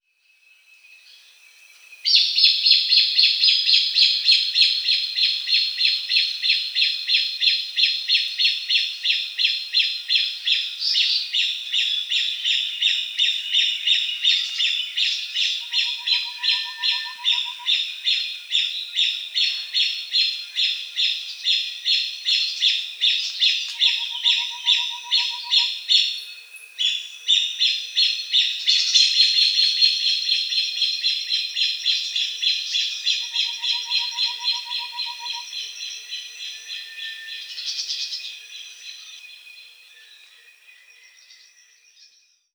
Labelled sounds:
African Pied Hornbill (Lophoceros fasciatus)
- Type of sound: song
- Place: Gola Rainforest NP, Sierra Leone
- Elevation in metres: 280
- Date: 2023-02-05 08:57